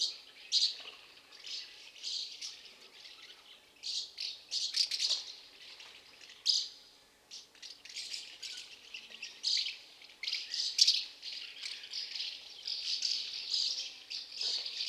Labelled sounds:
Common House Martin (Delichon urbicum)
- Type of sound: flight call
- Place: Province de Boulemane, Fès-Meknès, Morocco
- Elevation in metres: 1200
- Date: 2019-05-12 07:00
- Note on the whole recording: colony on a cliff